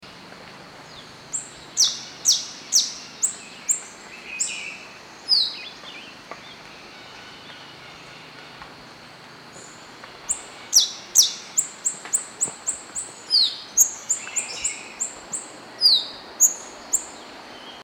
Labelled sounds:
Scaly-breasted Hummingbird (Phaeochroa cuvierii)
- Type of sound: song
- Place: Wilson Botanical Garden, Las Cruces, Puntaneras, Costa Rica
- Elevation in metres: 1200
- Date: 2019-07-26 07:00